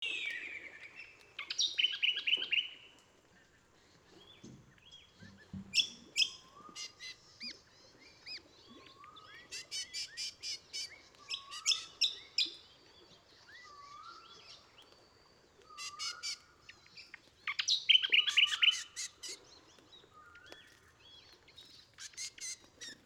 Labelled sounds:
Brown Honeyeater (Lichmera indistincta)
- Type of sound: song
- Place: Benaraby, Queensland, Australia
- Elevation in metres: 50
- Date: 2011-10-27 05:30